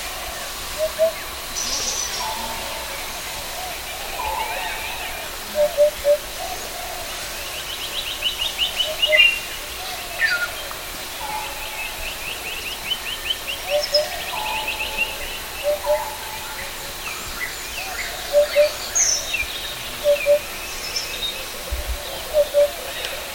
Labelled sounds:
Eurasian Hoopoe (Upupa epops)
- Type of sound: song